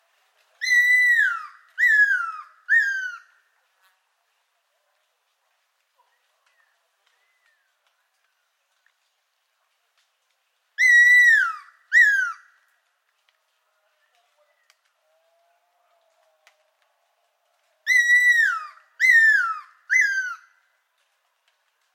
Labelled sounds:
Cuckoo Roller (Leptosomus discolor)
- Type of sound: song
- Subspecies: intermedius
- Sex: male
- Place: Pomoni, Anjouan, Comoros
- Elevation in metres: 460
- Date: 2017-10-15 14:00